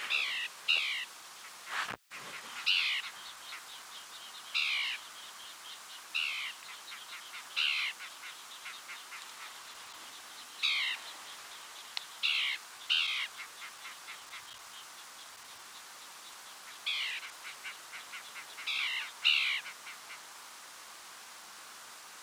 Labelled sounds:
Grass Wren (Cistothorus platensis)
- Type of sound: call